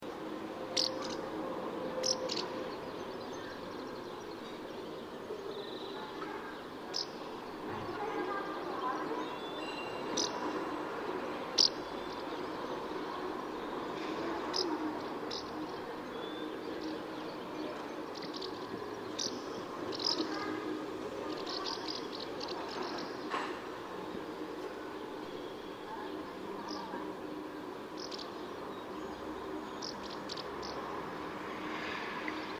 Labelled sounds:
Common House Martin (Delichon urbicum)
- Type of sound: flight call
- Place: Esparreguera, Baix Llobregat, Catalunya, Spain
- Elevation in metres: 240
- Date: 2020-04-26 19:00